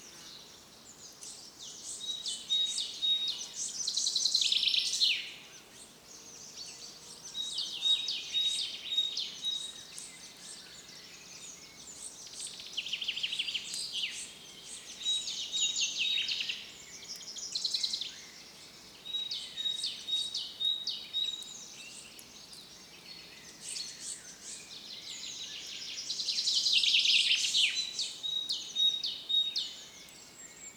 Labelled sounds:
Great Tit (Parus major)
- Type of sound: song